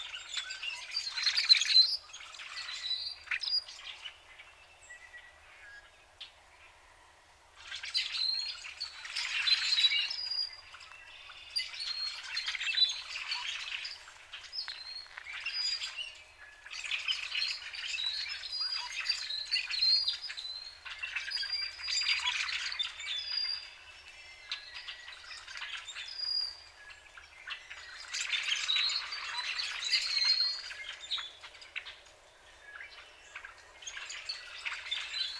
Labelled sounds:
Rusty Blackbird (Euphagus carolinus)
- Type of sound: song